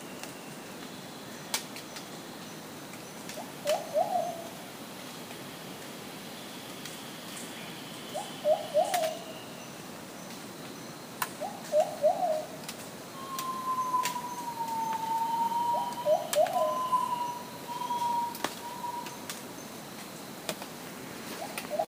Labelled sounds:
Black Tinamou (Tinamus osgoodi)
- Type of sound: song